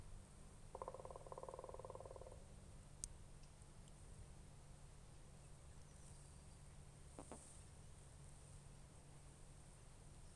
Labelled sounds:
Black Woodpecker (Dryocopus martius)
- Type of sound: drumming
- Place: Botkyrka, Botkyrka Municipality, Stockholm County, Sweden
- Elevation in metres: 70
- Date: 2024-03-30 12:28